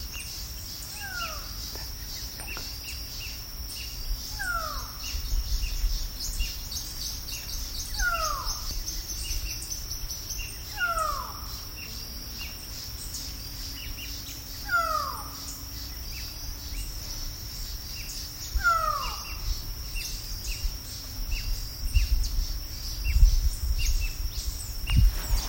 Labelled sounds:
Collared Forest Falcon (Micrastur semitorquatus)
- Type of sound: song
- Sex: male, uncertain
- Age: juvenile
- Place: Blumenau, State of Santa Catarina, Brazil
- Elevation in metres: 500
- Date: 2022-02-20 08:00